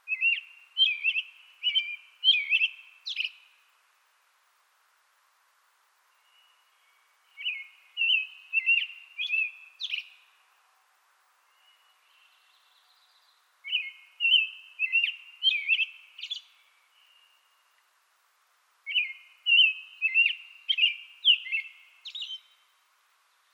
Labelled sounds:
American Robin (Turdus migratorius)
- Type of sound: song